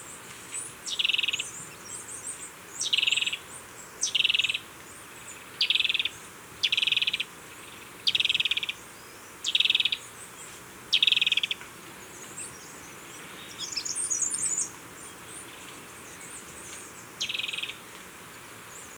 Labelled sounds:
Mountain Wren (Troglodytes solstitialis)